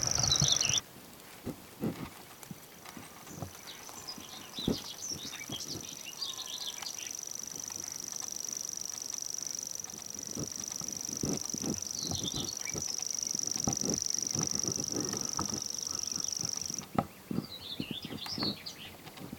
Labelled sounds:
Common Grasshopper Warbler (Locustella naevia)
- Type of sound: song